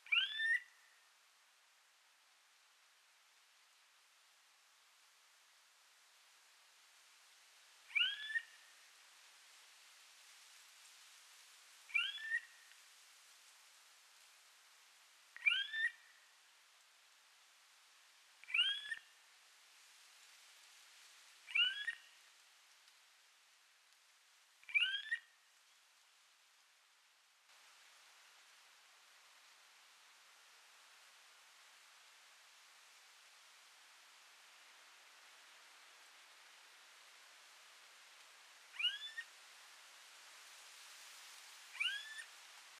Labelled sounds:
Smooth-billed Ani (Crotophaga ani)
- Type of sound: call